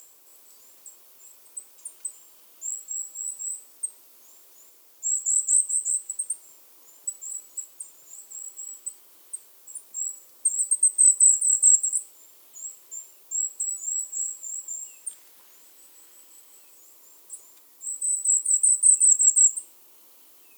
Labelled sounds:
Goldcrest (Regulus regulus)